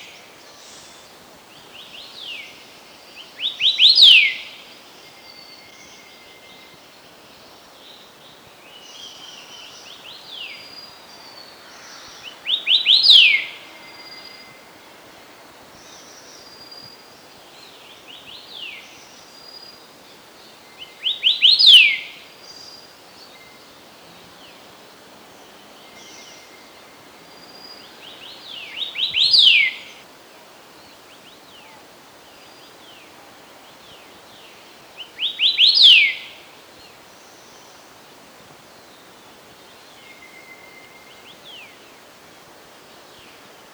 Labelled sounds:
White-eared Sibia (Heterophasia auricularis)
- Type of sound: song